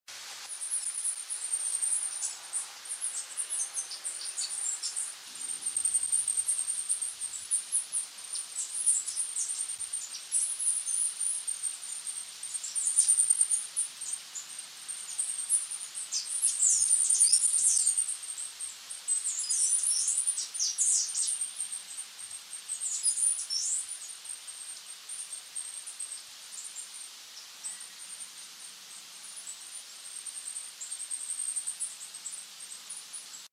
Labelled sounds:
White-browed Brushfinch (Arremon torquatus)
- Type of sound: song
- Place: Locotal, La Siberia, Santa Cruz, Bolivia
- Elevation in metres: 2500
- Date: 2021-02-21 12:02
- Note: DCB 825-4d, Yungas Forest